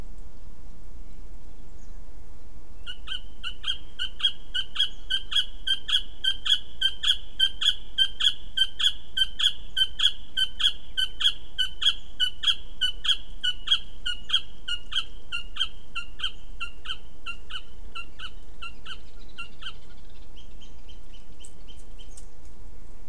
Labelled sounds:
Magellanic Tapaculo (Scytalopus magellanicus)
- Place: Isla Teja, Valdivia, Chile
- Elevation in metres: 10
- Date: 2022-11-25 20:00